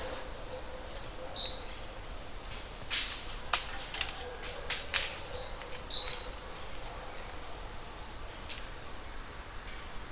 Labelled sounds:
Short-tailed Pygmy Tyrant (Myiornis ecaudatus)
- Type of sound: song
- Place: Alta Floresta area, Mato Grosso, Brazil
- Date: 2005-07-27 06:00
- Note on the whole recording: ID certainty 100%. (Archiv. tape 376 side A track 27 seq. A)